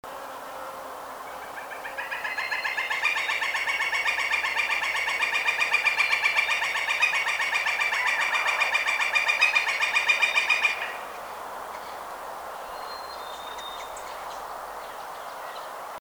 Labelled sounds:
Northern Flicker (Colaptes auratus)
- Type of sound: song
- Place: Mono Lake County Park, Mono County, California, United States
- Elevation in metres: 2000
- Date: 2015-05-20 10:35